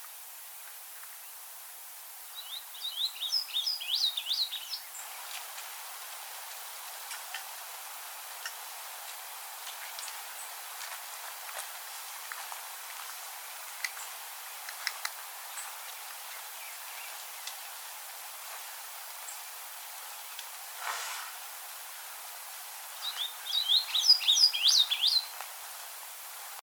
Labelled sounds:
Red-breasted Chat (Granatellus venustus)